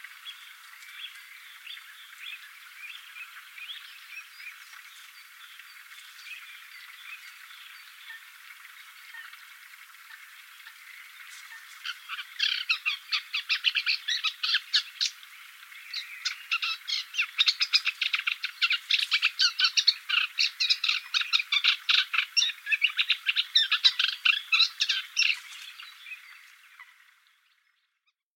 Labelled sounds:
Moustached Warbler (Acrocephalus melanopogon)
- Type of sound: song